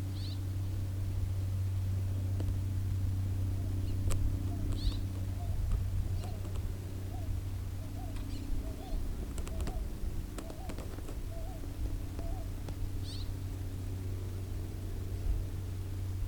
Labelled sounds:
White-breasted Woodswallow (Artamus leucorynchus)
- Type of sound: flight call